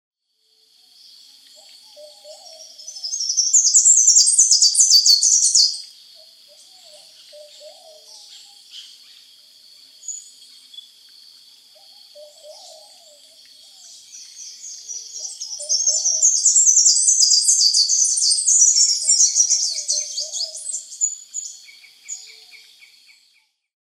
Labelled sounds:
Three-striped Warbler (Basileuterus tristriatus)
- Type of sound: song
- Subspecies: meridanus
- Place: Finca Monteverde at Olinda II, Merida, Venezuela
- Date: 2000-07-26 07:00
- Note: ID certainty 100%. (Archiv. tape 112 side B track 10 seq. A)